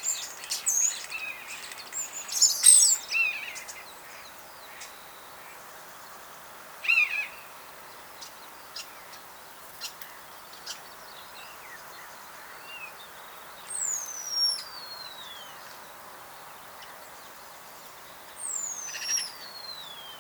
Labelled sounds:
Common Starling (Sturnus vulgaris)